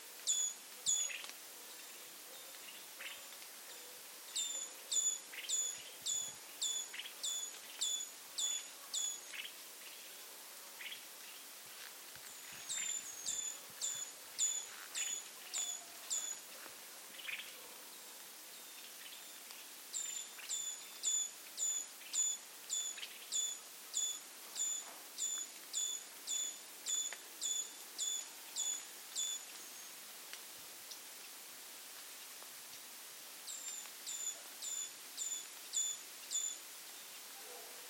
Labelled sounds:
Violet-crowned Hummingbird (Leucolia violiceps)
- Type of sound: song